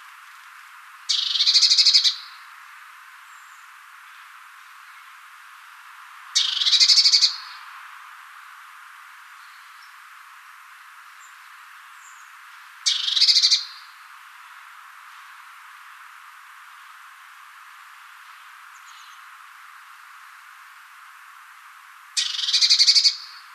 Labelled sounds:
Eurasian Blue Tit (Cyanistes caeruleus)
- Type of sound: call